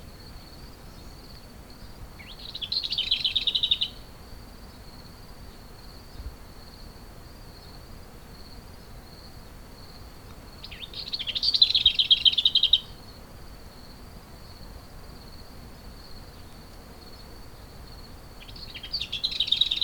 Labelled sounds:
Lesser Whitethroat (Curruca curruca)
- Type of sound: song